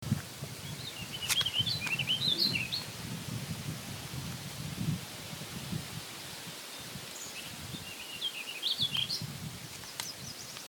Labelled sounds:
Warbling Vireo (Vireo gilvus)
- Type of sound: song
- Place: Quivira NWR- Migrant's Mile, United States
- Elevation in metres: 162
- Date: 2012-07-07